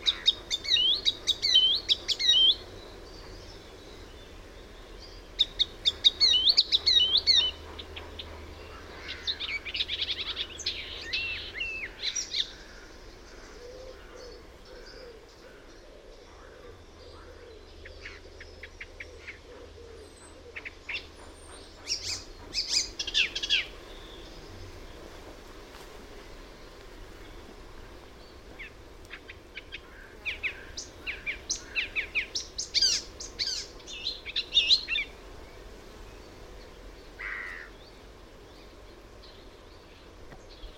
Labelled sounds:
Icterine Warbler (Hippolais icterina)
- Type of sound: song